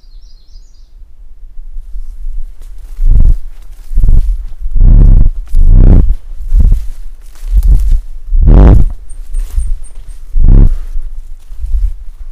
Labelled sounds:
Magnolia Warbler (Setophaga magnolia)
- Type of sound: song